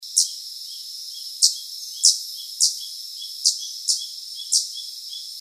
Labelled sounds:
Tooth-billed Hummingbird (Androdon aequatorialis)
- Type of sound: call
- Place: RNA Arrierito Anioqueño, Colombia
- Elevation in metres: 1600
- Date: 2013-03-19